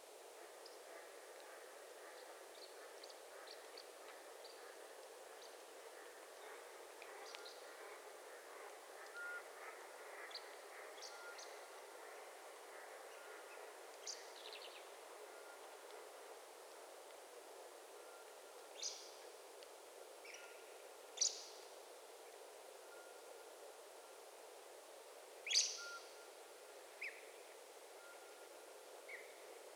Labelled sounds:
Eurasian Woodcock (Scolopax rusticola)